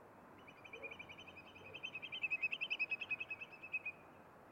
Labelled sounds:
Eurasian Whimbrel (Numenius phaeopus)
- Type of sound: call
- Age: adult
- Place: Vigo (near Baiona), Pontevedra, Galicia, Spain
- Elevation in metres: 0
- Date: 2022-11-01 09:00